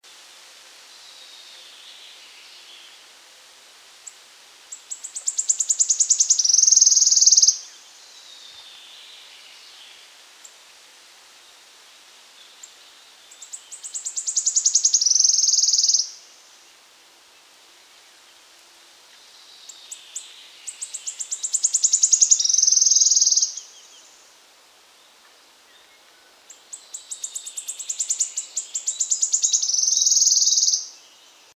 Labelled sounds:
Wood Warbler (Phylloscopus sibilatrix)
- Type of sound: song
- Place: Brandenburg, Döberitzer Heide, E, Germany
- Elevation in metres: 40
- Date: 2019-05-23 09:32